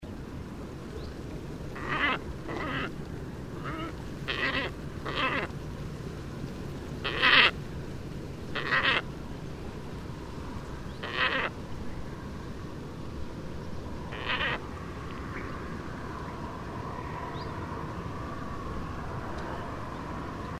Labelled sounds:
Glossy Ibis (Plegadis falcinellus)
- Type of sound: flight call
- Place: Delta de l'Ebre, El Montsià, Catalunya, Spain
- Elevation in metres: 0
- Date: 2020-02-24 15:00